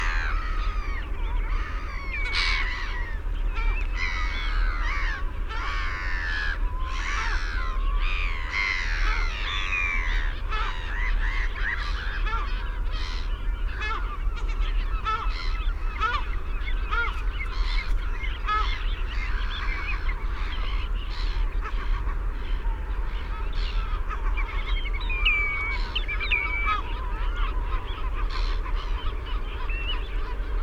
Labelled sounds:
Black-headed Gull (Chroicocephalus ridibundus)
- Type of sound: call
- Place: Suffolk Coastal District (near Gedgrave), Suffolk, England, United Kingdom
- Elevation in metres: 0
- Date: 2000-08-20
- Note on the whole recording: Black-headed gull soundscape ... RSPB Havergate Island ... not filtered ... parabolic ... noisy background